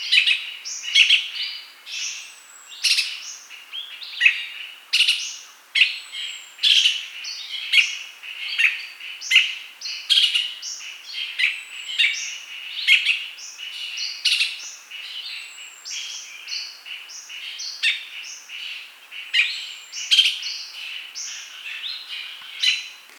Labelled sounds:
Yellow-streaked Greenbul (Phyllastrephus flavostriatus)
- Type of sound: call